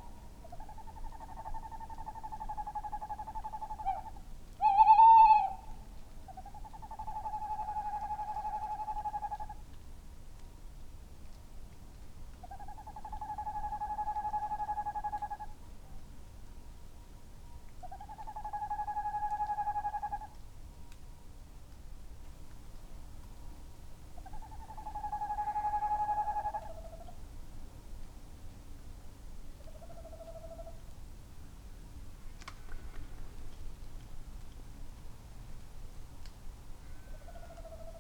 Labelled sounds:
Tawny Owl (Strix aluco)